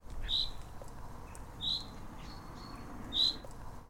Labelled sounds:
Common Chaffinch (Fringilla coelebs)
- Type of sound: call
- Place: Strickland's Glen, North Down, Northern Ireland, United Kingdom
- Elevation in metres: 20
- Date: 2014-03-10 11:30
- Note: 'Weep' call from a male Chaffinch. I do not know where this call fits in on a Chaffinch scale of anxiety. However, it denotes a bird that has a reason to be on edge. Although Chaffinch's 'pink ... pink-pink' could signify a similar state of unease, the 'weep' call seems to be reserved for situations that the bird finds a bit more stressful